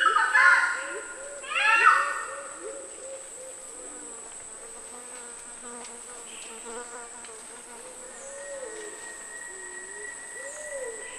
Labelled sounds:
Orange-footed Scrubfowl (Megapodius reinwardt)
- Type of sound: song